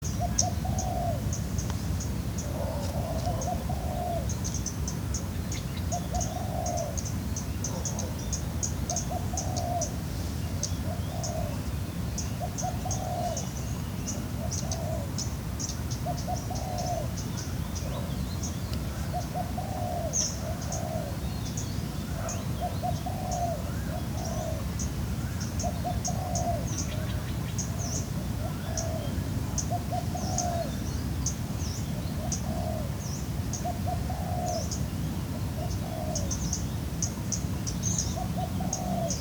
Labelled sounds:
Spotted Dove (Spilopelia chinensis)
- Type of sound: duet, song
- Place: Tambon Sai Ma, Amphoe Mueang Nonthaburi, Chang Wat Nonthaburi, Thailand
- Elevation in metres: 10
- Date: 2017-12-23 9:00